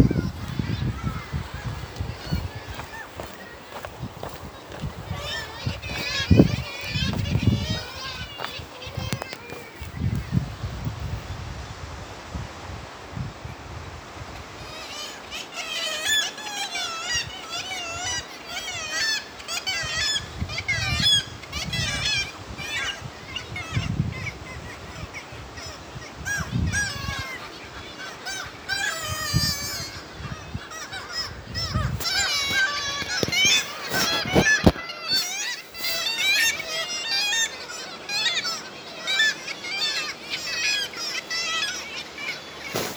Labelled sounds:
Black-legged Kittiwake (Rissa tridactyla)
- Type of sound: call